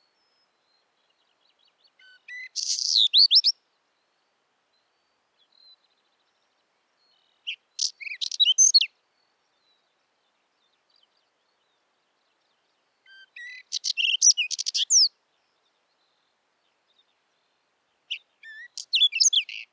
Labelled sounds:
Whinchat (Saxicola rubetra)
- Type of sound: song